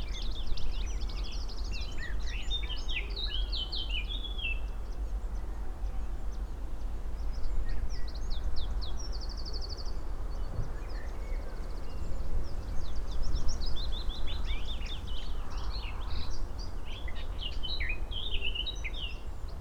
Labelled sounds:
Eurasian Blackcap (Sylvia atricapilla)
- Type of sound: song